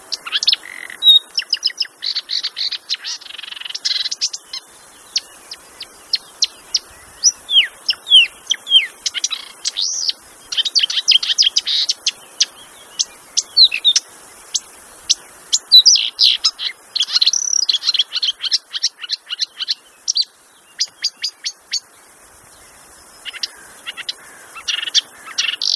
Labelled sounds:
Marsh Warbler (Acrocephalus palustris)
- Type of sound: song
- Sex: male
- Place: Črna vas, Ljubljansko barje, Ljubljana, Slovenia
- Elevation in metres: 280
- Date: 2022-06-27 10:30
- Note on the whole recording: 23 minutes of singing - non-stop !!